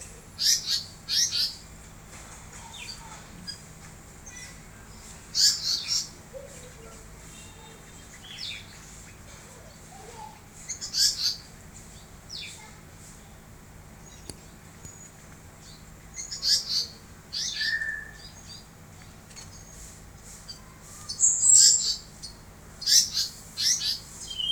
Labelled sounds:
African Paradise Flycatcher (Terpsiphone viridis)